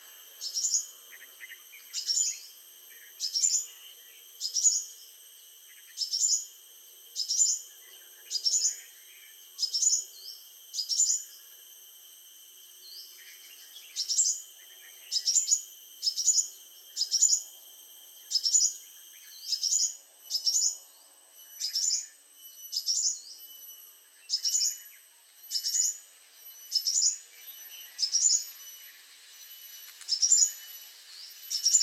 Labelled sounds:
Crimson Sunbird (Aethopyga siparaja)
- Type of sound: song, subsong
- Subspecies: siparaja
- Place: Gunung Kijang trail, Bintan Regency, Riau Islands, Indonesia
- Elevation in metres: 30
- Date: 2024-04-07 09:30